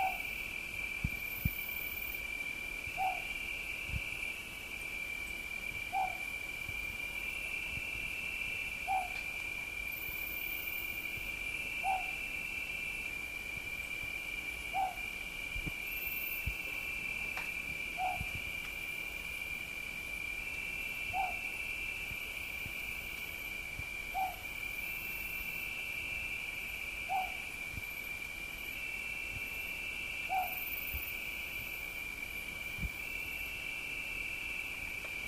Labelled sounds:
Long-whiskered Owlet (Xenoglaux loweryi)
- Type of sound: song